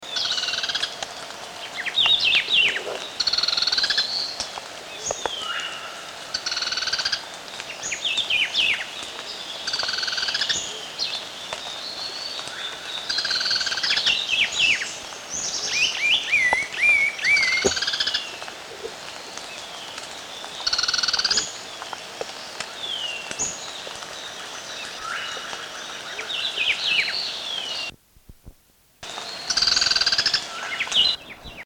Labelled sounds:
Blackish-headed Spinetail (Synallaxis tithys)
- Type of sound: song
- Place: Ecuador near Sozoranga, Loja, Ecuador
- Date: 1991-02-04